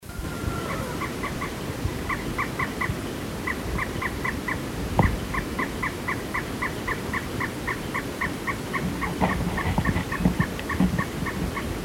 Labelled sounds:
Blackish Tapaculo (Scytalopus latrans)
- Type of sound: song
- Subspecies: subcinereus
- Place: Azuay: Sural 8 km SW Molleturo, Ecuador
- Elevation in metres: 2650
- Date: 1991-03-05 18:40